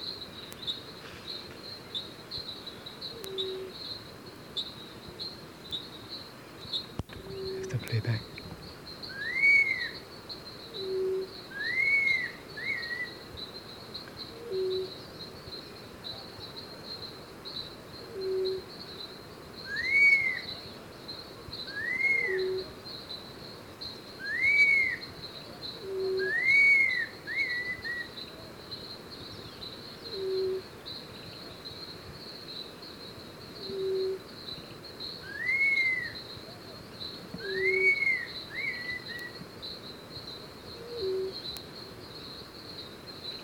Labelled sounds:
Ochraceous Attila (Attila torridus)